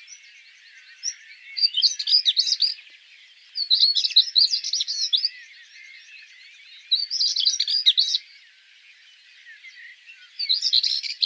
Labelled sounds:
African Stonechat (Saxicola torquatus)
- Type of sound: song